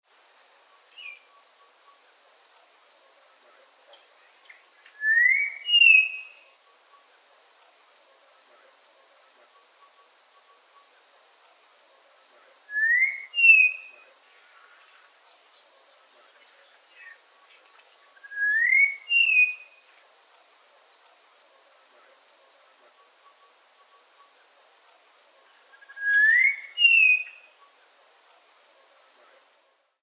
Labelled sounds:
Fire-crested Alethe (Alethe castanea)
- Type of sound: call
- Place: Kirimia, Semuliki National Park, Bundibugyo, Western Region, Uganda
- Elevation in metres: 700
- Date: 2015-03-07 14:19
- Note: One member of a mixed-species flock foraging near the ground. Habitat: primary evergreen forest